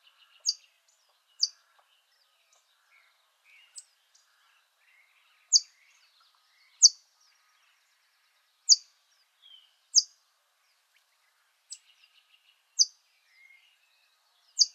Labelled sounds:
Rufous-winged Sparrow (Peucaea carpalis)